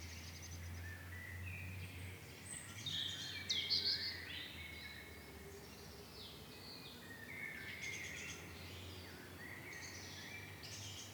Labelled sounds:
European Robin (Erithacus rubecula)
- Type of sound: song